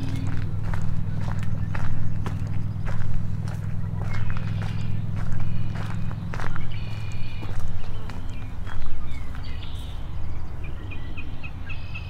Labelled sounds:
Wilson's Snipe (Gallinago delicata)
- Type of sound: song